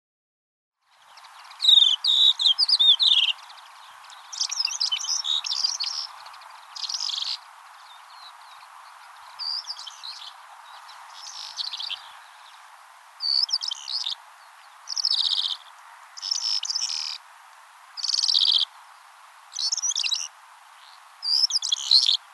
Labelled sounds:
Calandra Lark (Melanocorypha calandra)
- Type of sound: flight song
- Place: Podgorica, Glavni grad Podgorica, Montenegro
- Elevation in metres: 50
- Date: 2017-02-28 12:30